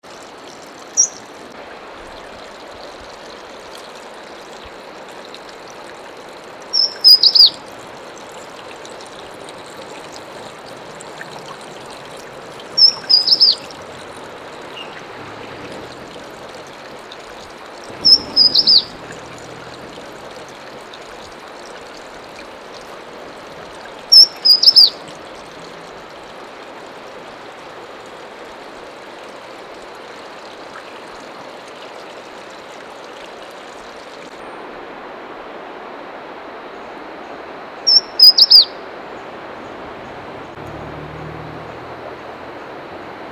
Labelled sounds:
Chestnut-headed Tesia (Cettia castaneocoronata)
- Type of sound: call, song
- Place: Wangdue Valley, Bhutan
- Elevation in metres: 1800
- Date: 2012-11-06 15:30
- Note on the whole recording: Three recordings pasted together of a bird first calling then singing from thick brushy cover next to the road on steep embankment